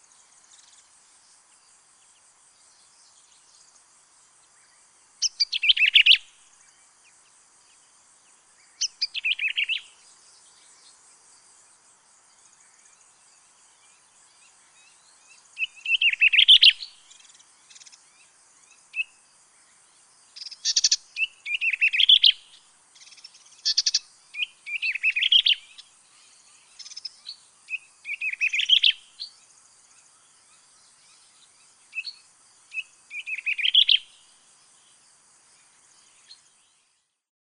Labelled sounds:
Whistling Cisticola (Cisticola lateralis)
- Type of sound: song